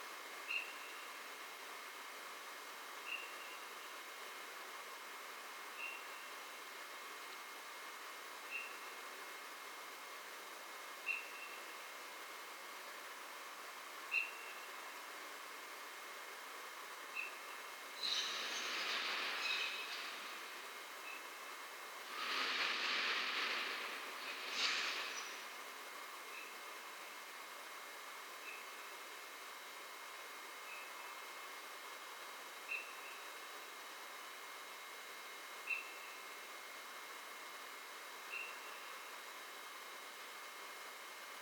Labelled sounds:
Little Owl (Athene noctua)
- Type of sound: nocturnal flight call